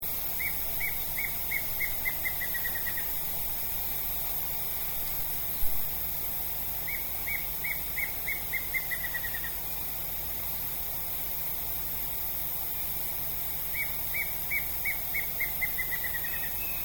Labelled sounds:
Plain Antvireo (Dysithamnus mentalis)
- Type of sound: song
- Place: Parque do Zizo, Sao Paulo State, Brazil
- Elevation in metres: 630
- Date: 2005-12-04 5:50
- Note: just descending song type